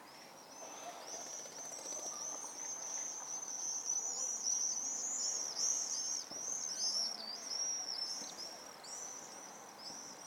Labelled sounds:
Common Swift (Apus apus)
- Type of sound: nocturnal flight call
- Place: Coulaines, Sarthe, Pays de la Loire, France
- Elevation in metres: 50
- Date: 2020-07-17 23:00